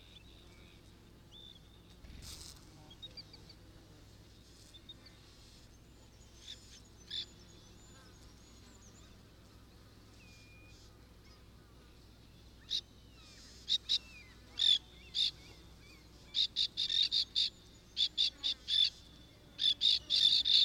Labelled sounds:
Arctic Tern (Sterna paradisaea)